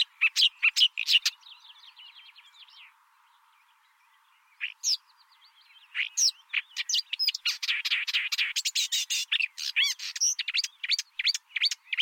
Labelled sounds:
Marsh Warbler (Acrocephalus palustris)
- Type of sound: song